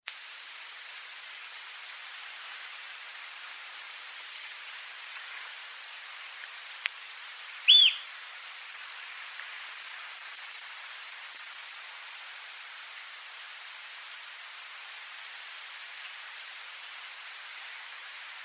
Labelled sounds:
Slaty Finch (Haplospiza rustica)
- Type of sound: song
- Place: 'Siberia', Santa Cruz dept., Bolivia
- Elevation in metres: 2500
- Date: 2001-09-09 13:30
- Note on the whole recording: Natural song from unseen bird between 2-10m up in temperate cloud forest with seeding Chusquea bamboo. Strong wind